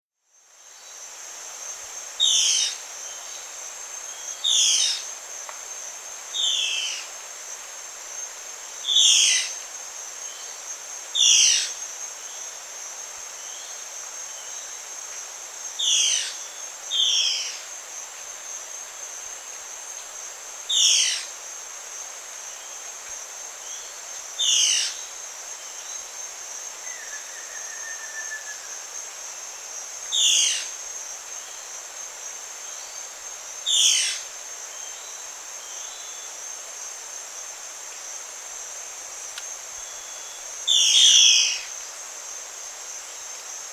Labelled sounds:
Black-spotted Bare-eye (Phlegopsis nigromaculata)
- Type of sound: call
- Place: Peruvian side of R’o Javar’ near Reserva Natural Palmar’, Loreto, Peru
- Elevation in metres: 50
- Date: 2010-08-07 7:00